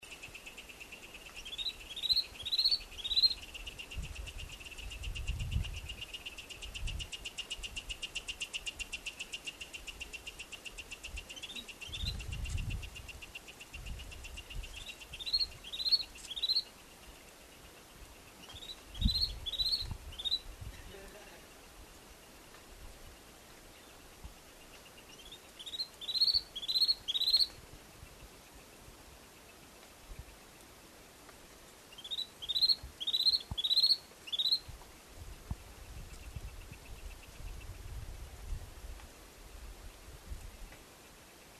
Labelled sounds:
Mouse-colored Thistletail (Asthenes griseomurina)
- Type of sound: alarm call
- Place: Bosque Protector Cooperativa Jima, Gualaquiza, Morona Santiago, Ecuador
- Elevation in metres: 3000
- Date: 2013-04-17 18:00
- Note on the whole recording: Un individuo alterado por mi presencia vocalizaba este llamado desde unos matorrales del páramo, en donde se movía activamente, muy cerca del suelo